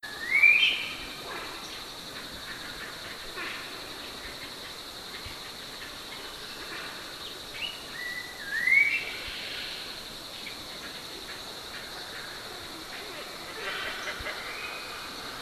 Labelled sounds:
Tanzanian Illadopsis (Illadopsis distans)
- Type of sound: call, song
- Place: Amani_East_Usambara_Tanzania, Tanzania
- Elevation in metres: 965
- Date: 2022-05-25 08:05